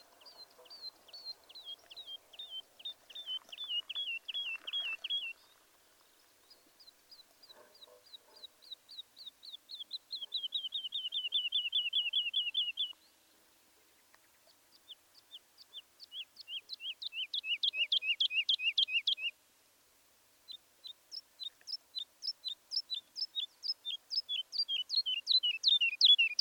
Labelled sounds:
Woodlark (Lullula arborea)
- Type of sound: song